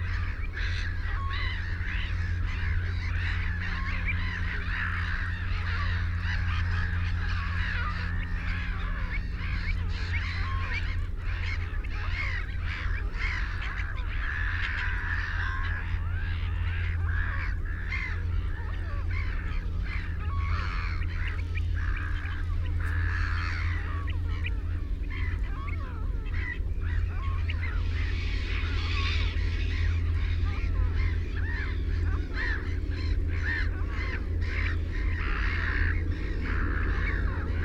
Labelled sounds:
Black-headed Gull (Chroicocephalus ridibundus)
- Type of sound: call